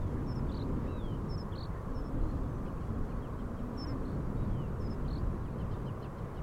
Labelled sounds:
Dunnock (Prunella modularis)
- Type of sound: flight call
- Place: Leusden, Leusden, Utrecht, Netherlands
- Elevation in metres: 10
- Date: 2019-03-31 15:32